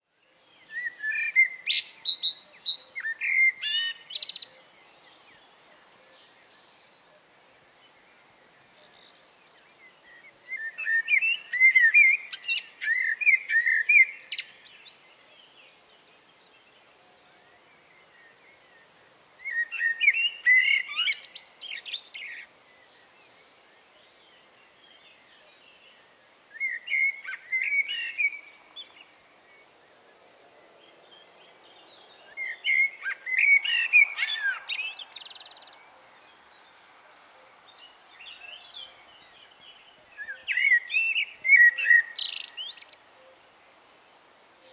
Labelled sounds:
Common Blackbird (Turdus merula)
- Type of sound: song
- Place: Roussayrolles, Tarn, Occitanie, France
- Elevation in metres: 420
- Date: 2017-04-16 20:45